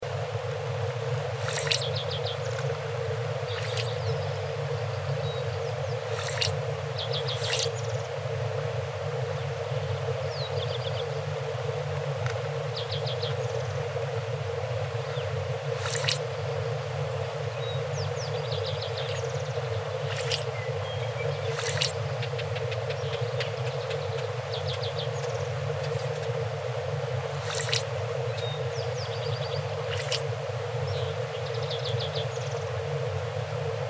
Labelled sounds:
Brewer's Blackbird (Euphagus cyanocephalus)
- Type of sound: call, song
- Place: CR39N, San Miguel County, Colorado, United States
- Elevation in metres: 2300
- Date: 2014-05-23 19:55